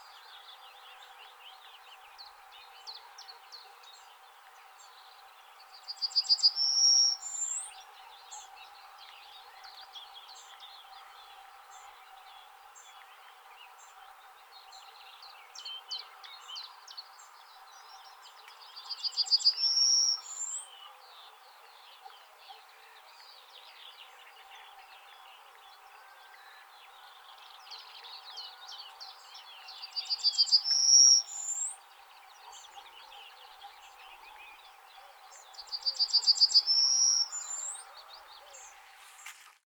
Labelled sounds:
Yellowhammer (Emberiza citrinella)
- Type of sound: song